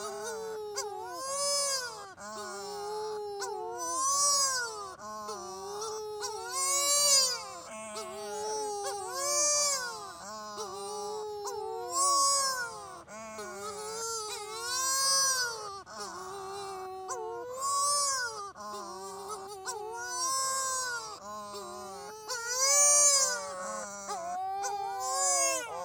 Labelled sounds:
Wedge-tailed Shearwater (Ardenna pacifica)
- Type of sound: call